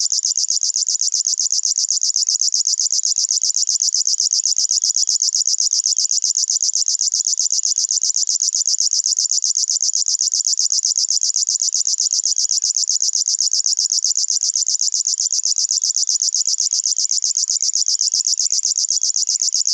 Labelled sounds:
River Warbler (Locustella fluviatilis)
- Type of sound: song